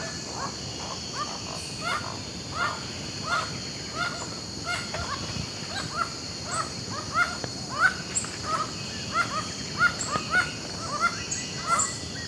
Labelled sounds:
Chestnut-tipped Toucanet (Aulacorhynchus derbianus)
- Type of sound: call
- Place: Plataforma, San Martin, Peru
- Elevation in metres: 1600
- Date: 2013-06-27 09:00